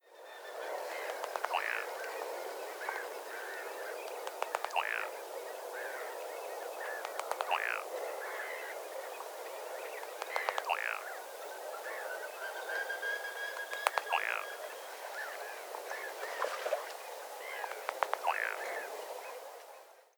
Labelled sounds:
Andean Duck (Oxyura ferruginea)
- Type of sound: song
- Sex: male
- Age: adult
- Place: Tranque La Cadellada, Batuco, Región Metropolitana, Chile
- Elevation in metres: 500
- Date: 2019-09-05 19:30
- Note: Andean duck display